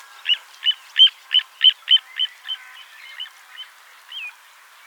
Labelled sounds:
Little Ringed Plover (Charadrius dubius)
- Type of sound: flight call
- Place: Arcille, Grosseto, Italy
- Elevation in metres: 50
- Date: 2010-05-06 05:30